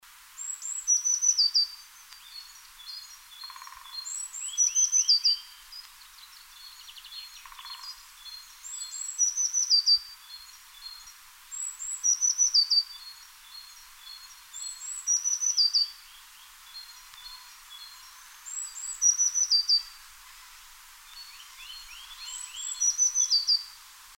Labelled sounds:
Eurasian Blue Tit (Cyanistes caeruleus)
- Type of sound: song
- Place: Haspelmoor, Oberbayern, Bayern, Germany
- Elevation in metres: 550
- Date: 2018-03-08 09:30
- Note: Editing: High-pass filter, cutoff frequency 1kHz, some amplification. Equipment: Olympus WS-822 digital recorder with Audio-technica ATR 6550 shotgun. Bird singing while moving around in a tree